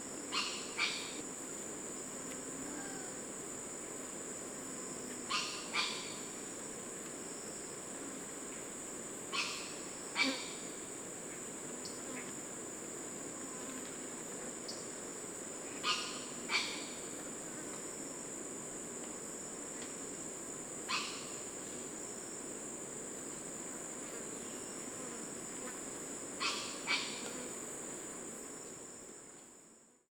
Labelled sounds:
Halmahera Paradise-crow (Lycocorax pyrrhopterus)
- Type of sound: call